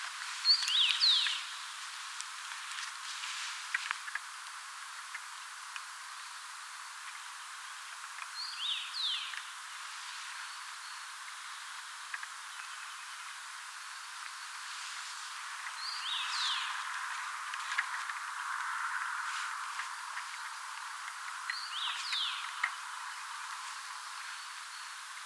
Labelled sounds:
Common Rosefinch (Carpodacus erythrinus)
- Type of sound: song
- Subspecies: grebnitskii
- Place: Baikal Ringing Station, Tankhoy, Irkutsk, Russian Federation
- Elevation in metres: 440
- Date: 2018-05-28